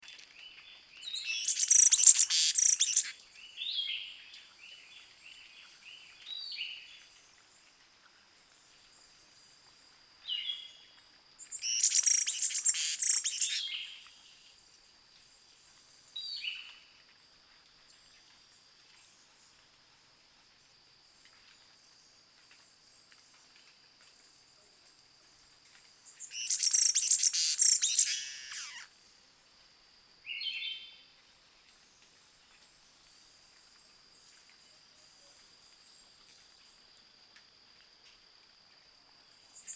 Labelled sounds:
Slaty Finch (Haplospiza rustica)
- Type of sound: song
- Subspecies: rustica
- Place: Santa Cecilia track, above Paquisha, Zamora-Chinchipe, Ecuador
- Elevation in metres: 1700
- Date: 2013-01-27 10:30